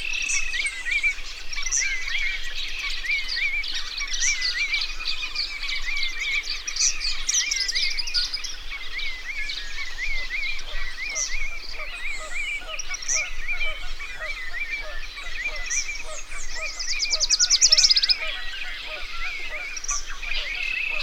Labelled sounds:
Willet (Tringa semipalmata)